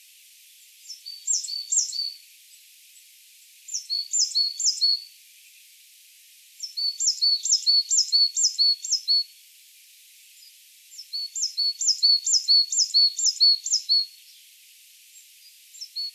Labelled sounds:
Coal Tit (Periparus ater)